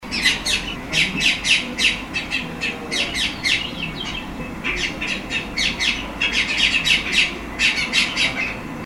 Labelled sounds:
Colombian Mountain Grackle (Macroagelaius subalaris)
- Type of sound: song
- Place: Soata (Reserva de Aves para Amazilia castaneiventris y Macroagelaius), Colombia
- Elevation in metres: 2100
- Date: 2010-11-17 08:00
- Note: several young birds foraging with adult